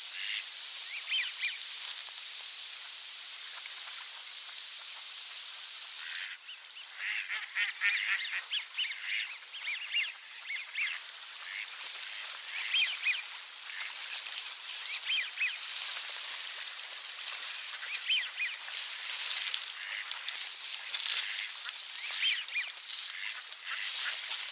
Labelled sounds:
American Wigeon (Mareca americana)
- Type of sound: call
- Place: Turners Falls, Massachusetts, United States
- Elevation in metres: 512
- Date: 2011-02-15